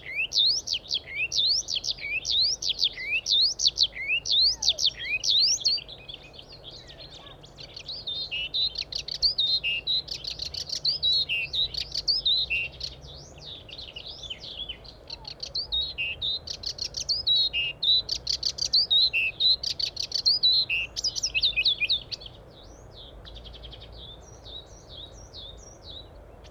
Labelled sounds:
Large-billed Reed Warbler (Acrocephalus orinus)
- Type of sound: song